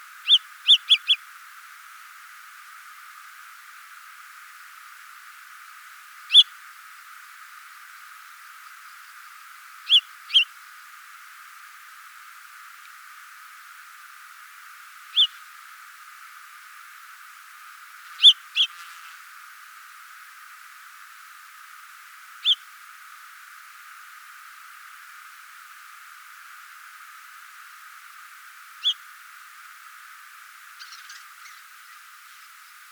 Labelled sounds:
Great Rosefinch (Carpodacus rubicilla)
- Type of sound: call